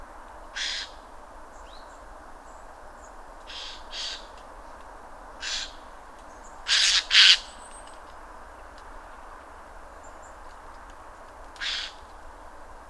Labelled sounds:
Eurasian Jay (Garrulus glandarius)
- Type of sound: call
- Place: Notre-Dame-des-Landes, Loire-Atlantique, Pays de la Loire, France
- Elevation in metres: 60
- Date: 2016-11-03 08:00